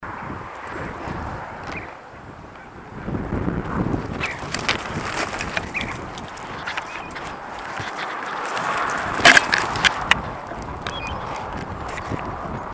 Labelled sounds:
Eurasian Dotterel (Charadrius morinellus)
- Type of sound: flight call
- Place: Isle of Skye Quarry, Holmfirth, West Yorkshire, England, United Kingdom
- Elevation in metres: 450
- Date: 2018-09-29 07:20
- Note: Calls from two birds flying west, fairly low overhead